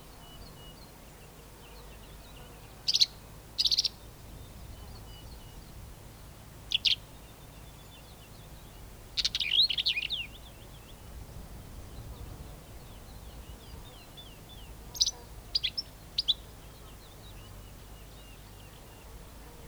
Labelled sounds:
Western Black-eared Wheatear (Oenanthe hispanica)
- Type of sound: song